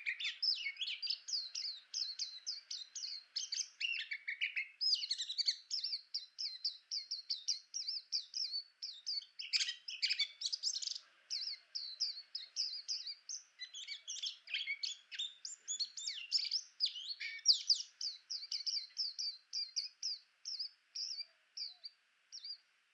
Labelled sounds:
Swinhoe's White-eye (Zosterops simplex)